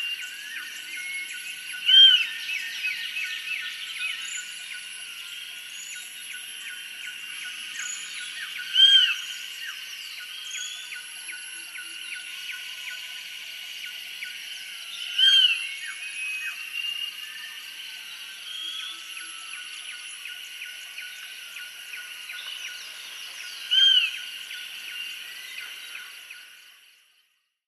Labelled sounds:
Banded Woodpecker (Chrysophlegma miniaceum)
- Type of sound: call